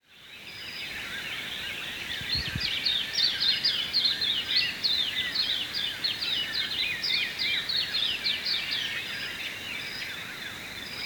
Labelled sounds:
Southern Yellow White-eye (Zosterops anderssoni)
- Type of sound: dawn song, song
- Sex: male
- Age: adult
- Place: Kiledo Lodge (formerly), Junction Gate, Chipinge, Manicaland Province, Zimbabwe
- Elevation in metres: 1100
- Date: 1993-01-11 05:30
- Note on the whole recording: A male utters its dawn song in forest. Original analogue recording digitized. Minimal high pass filtering applied; normalized to -9dB. A cicada starts its loud, buzzing sound just after 0:54